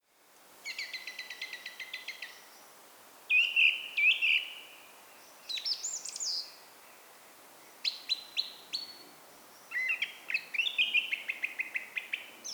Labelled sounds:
Song Thrush (Turdus philomelos)
- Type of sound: song
- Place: Fridefont, Cantal, Auvergne Rhône-Alpes, France
- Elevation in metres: 800
- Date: 2016-03-21 17:50